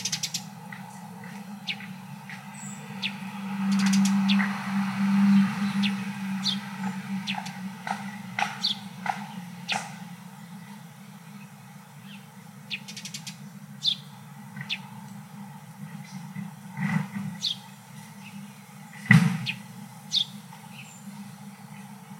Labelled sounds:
Eurasian Tree Sparrow (Passer montanus)